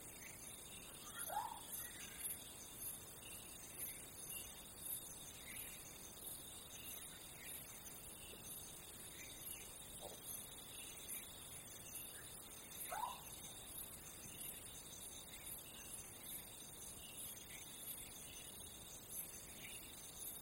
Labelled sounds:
Sunda Scops Owl (Otus lempiji)
- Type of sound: call, song
- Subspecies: lempiji
- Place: Way Kambas NP, Lampung, Sumatra, Indonesia
- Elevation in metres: 30
- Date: 2015-03-05 19:00